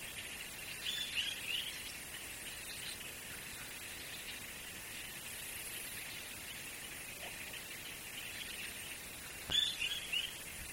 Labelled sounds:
Crimson-winged Woodpecker (Picus puniceus)
- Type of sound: call
- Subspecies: observandus
- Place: Way Kambas NP, Lampung, Sumatra, Indonesia
- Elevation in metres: 30
- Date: 2015-03-07 17:30